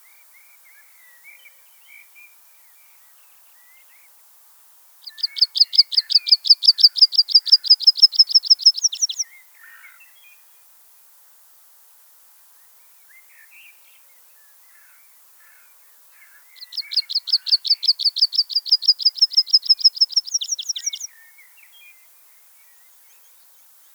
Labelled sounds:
Meadow Pipit (Anthus pratensis)